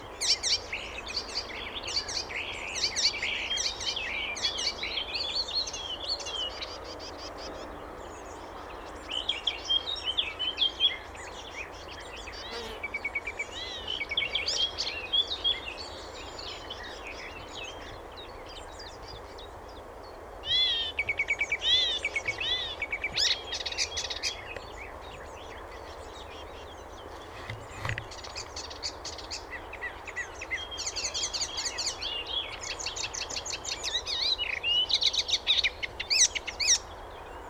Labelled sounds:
Icterine Warbler (Hippolais icterina)
- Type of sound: song
- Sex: male
- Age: adult
- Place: Noël 2019 Baptême De L'air (near Wambrechies), Nord, Hauts-de-France, France
- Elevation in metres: 20
- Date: 2020-05-16 09:30